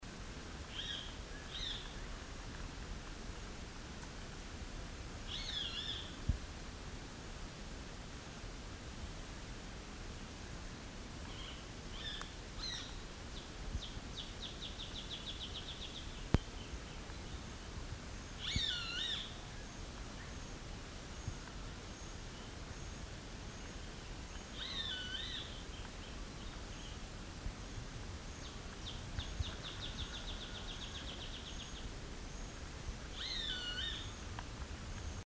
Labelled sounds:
Roadside Hawk (Rupornis magnirostris)
- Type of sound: call
- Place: Rancho Cielito, Tamaulipas, Mexico
- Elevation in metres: 140
- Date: 1991-08-04
- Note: Alarm calls from single individual